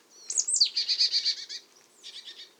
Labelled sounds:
Marsh Tit (Poecile palustris)
- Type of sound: call
- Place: Bois-d'Amont, Jura, Bourgogne-Franche-Comté, France
- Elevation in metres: 1200
- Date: 2021-01-01 08:00